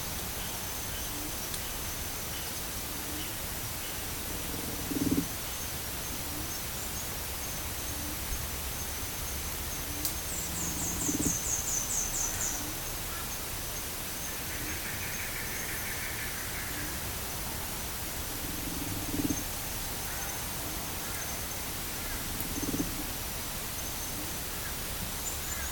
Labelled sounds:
Black-breasted Buttonquail (Turnix melanogaster)